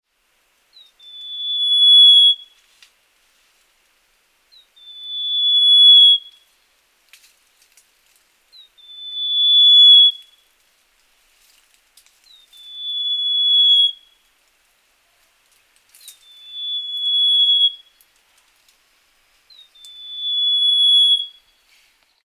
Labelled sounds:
Crossley's Vanga (Mystacornis crossleyi)
- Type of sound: song
- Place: Ranomafana National Park, Madagascar
- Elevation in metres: 950
- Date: 2019-08-09